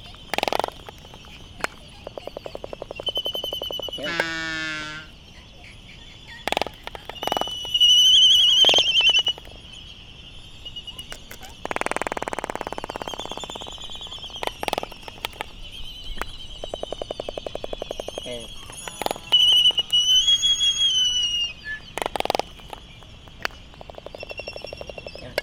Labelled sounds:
Laysan Albatross (Phoebastria immutabilis)